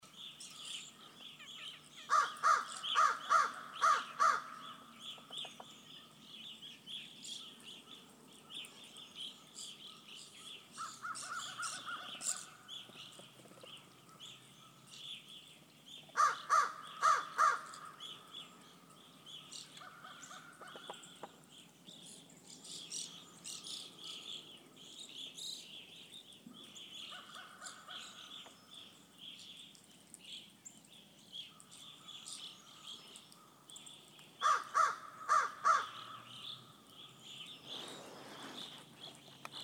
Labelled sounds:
American Crow (Corvus brachyrhynchos)
- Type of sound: call
- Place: DeRuyter (near Georgetown), Madison County, New York, United States
- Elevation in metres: 500
- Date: 2019-03-09 08:30